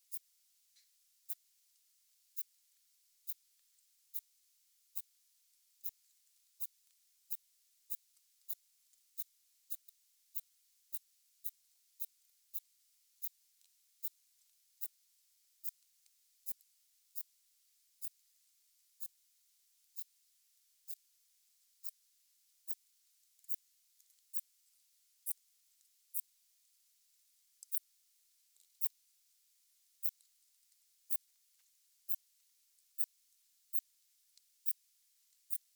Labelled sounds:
Sickle-bearing Bush-cricket (Phaneroptera falcata)